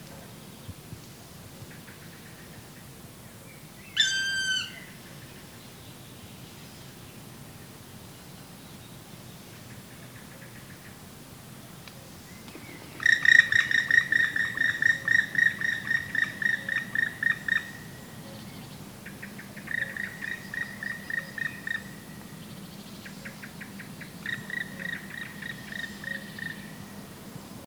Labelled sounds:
Black Woodpecker (Dryocopus martius)